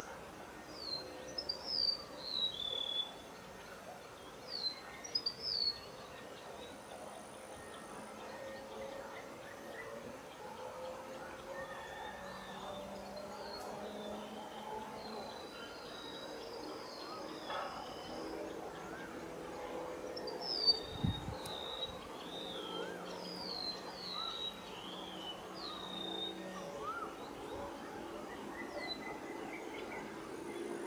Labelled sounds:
Golden-bellied Gerygone (Gerygone sulphurea)
- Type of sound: song
- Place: Camp (near Tambon Cha-am), Amphoe Cha-am, Chang Wat Phetchaburi, Thailand
- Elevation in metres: 0
- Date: 2022-11-18 07:10
- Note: Bird not seen, hidden in the mangroves, close to the boardwalk